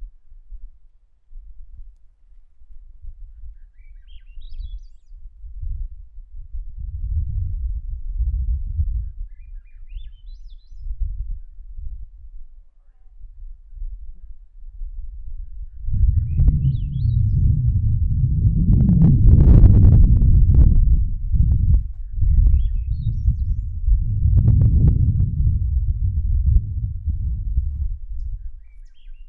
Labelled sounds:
Swainson's Thrush (Catharus ustulatus)
- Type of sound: song